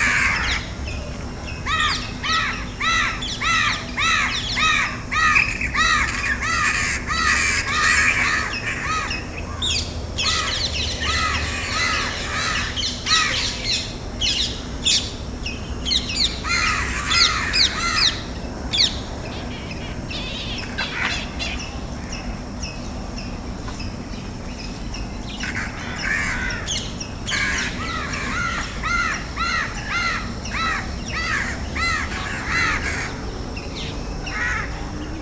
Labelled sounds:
Rose-ringed Parakeet (Psittacula krameri)
- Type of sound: alarm call